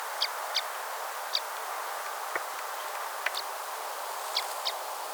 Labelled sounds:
Blyth's Pipit (Anthus godlewskii)
- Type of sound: call
- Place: Baikal Ringing Station, Tankhoy, Irkutsk, Russian Federation
- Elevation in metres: 440
- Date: 2018-05-15 16:32
- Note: Volume increase and high pass filter used. Two birds resting in open grass field